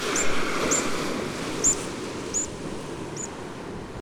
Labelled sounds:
European Rock Pipit (Anthus petrosus)
- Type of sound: flight call
- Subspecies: littoralis
- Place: Kemnerdueninen, Netherlands
- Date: 2014-02-22